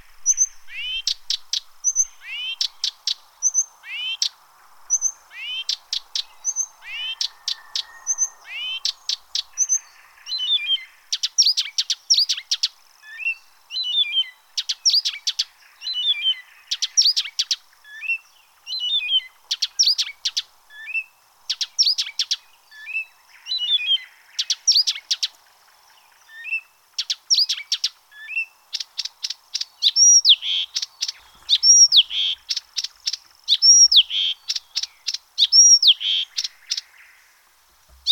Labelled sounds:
Blyth's Reed Warbler (Acrocephalus dumetorum)